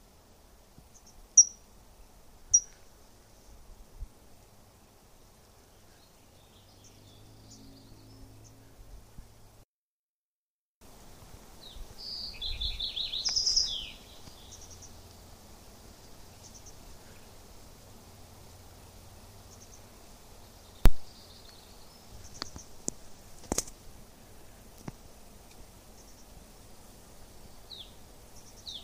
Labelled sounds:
Slate-colored Fox Sparrow (Passerella schistacea)
- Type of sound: call, song
- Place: Hood River, Hood River County, Oregon, United States
- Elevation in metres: 650
- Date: 2016-06-04 16:41
- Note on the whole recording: Two sharp chips, followed by a series of songs (0:11). The subject bird was likely attending a nest. This same pattern of chips followed by songs repeated a few times over the course of an hour before I was able to catch it on a recording. Most likely Slate-colored Fox Sparrow (schistacea group). At the time, I thought I might be hearing one of the "Thick-billed" Fox Sparrow subspecies. I would have liked to have gotten visual confirmation of what I recorded, as these and Green-tailed Towhee can sometimes sound similar, but the bird was in an inaccessible wet thicket and I was unable. I made a followup visit to the same location two weeks later, but by then the birds were nowhere to be found. I believe Fox Sparrow to be much more likely than Green-tailed Towhee at that particular spot given the habitat. I made this recording using my Samsung S4 phone. I removed approximately 4 seconds of audio after the chip notes and before the first song, leaving the interval between songs otherwise unaltered. I amplified the song portion, but left the chip notes unamplified to avoid clipping